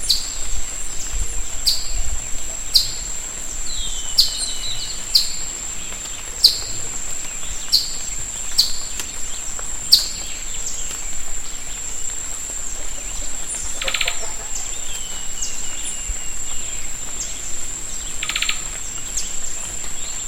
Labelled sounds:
Bay Wren (Cantorchilus nigricapillus)
- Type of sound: song type